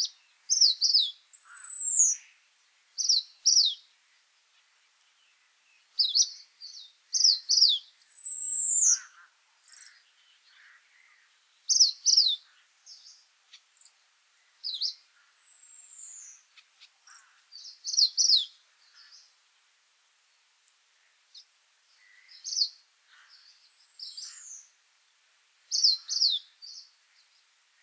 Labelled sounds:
Hume's Leaf Warbler (Phylloscopus humei)